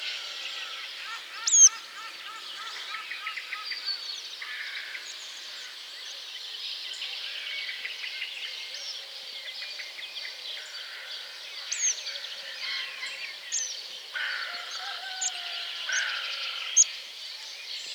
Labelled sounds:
Red-throated Pipit (Anthus cervinus)
- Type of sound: flight call
- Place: Rogliano, Haute-Corse, Corse, France
- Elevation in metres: 0
- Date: 2019-04-16 07:00